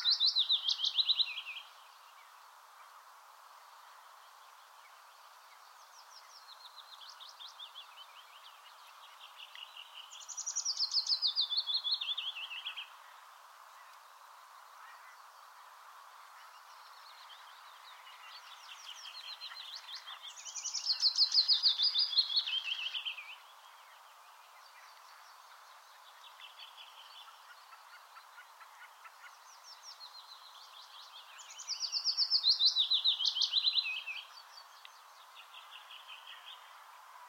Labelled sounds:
Willow Warbler (Phylloscopus trochilus)
- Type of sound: song